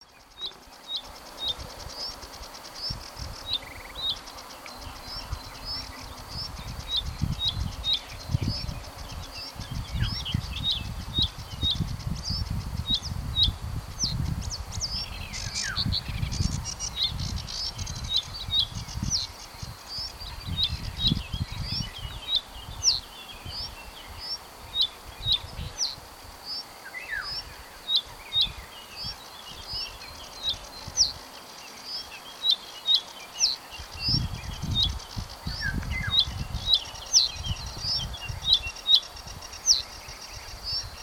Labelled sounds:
Common Reed Bunting (Emberiza schoeniclus)
- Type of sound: song
- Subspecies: intermedia
- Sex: male
- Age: adult
- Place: Dolenje jezero, Cerkniško jezero, Cerknica, Slovenia
- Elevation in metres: 550
- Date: 2023-05-26 07:30